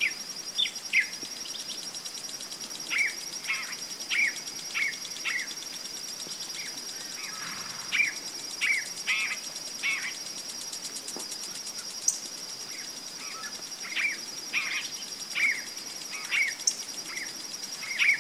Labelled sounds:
Yellow-tailed Oriole (Icterus mesomelas)
- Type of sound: song